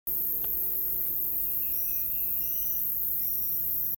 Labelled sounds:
Dusky Antbird (Cercomacroides tyrannina)
- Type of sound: female song, song
- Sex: female
- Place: Esmeraldas: Humedal de Yalare, Ecuador
- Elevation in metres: 40
- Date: 2017-05-12 17:00
- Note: In rather dense swampy forest along the main road. It sounds a bit antbird-ish but I can't pin-point it to species. Stub-tailed is sort fo similar but they are generally in more dense, secondary habitat. Sang about once every half minute and difficult to record due to traffic. ID solved by Peter Boesman